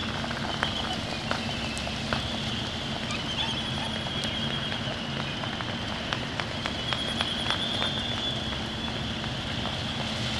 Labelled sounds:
Laysan Albatross (Phoebastria immutabilis)